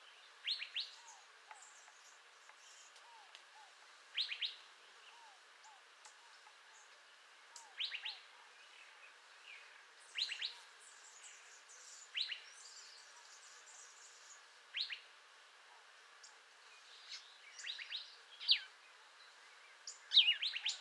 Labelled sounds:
Plumbeous Vireo (Vireo plumbeus)
- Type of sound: song